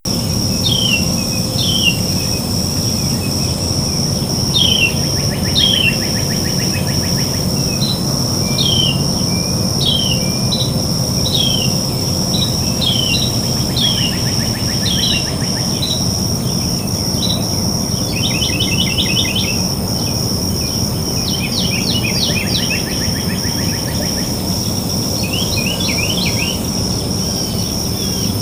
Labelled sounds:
Carolina Wren (Thryothorus ludovicianus)
- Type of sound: song
- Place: La Porte, Texas, United States
- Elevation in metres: 4
- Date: 2010-06-22
- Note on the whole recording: normalized